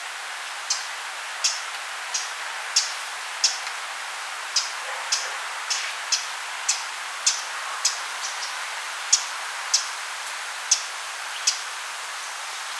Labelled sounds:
Wilson's Warbler (Cardellina pusilla)
- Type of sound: call
- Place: Fort Collins, Larimer County, Colorado, United States
- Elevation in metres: 1600
- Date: 2020-09-11 12:55